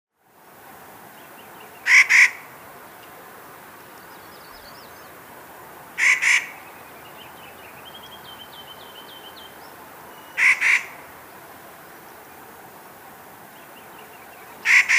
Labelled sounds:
Clark's Nutcracker (Nucifraga columbiana)
- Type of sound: call
- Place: Grand Teton National Park, Lupine Meadows Trail, Teton County, Wyoming, United States
- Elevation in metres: 2100
- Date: 2015-06-01 13:21